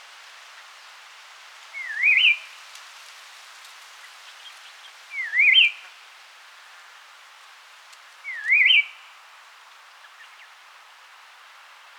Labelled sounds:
Chestnut-crowned Laughingthrush (Trochalopteron erythrocephalum)
- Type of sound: song